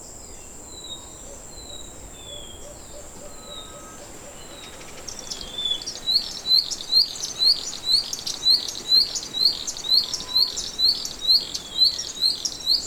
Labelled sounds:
Giant White-eye (Megazosterops palauensis)
- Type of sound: song